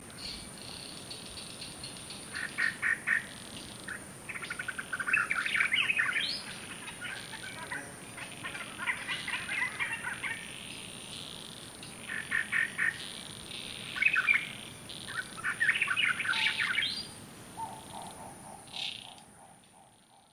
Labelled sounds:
Little Greenbul (Eurillas virens)
- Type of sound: song
- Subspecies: erythroptera
- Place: Forêt de Nanga Nanga, Ivory Coast
- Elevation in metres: 0
- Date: 2018-07-08 10:00
- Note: Recording made to have a nice comparison of the songs of E. virens and T. leucopleura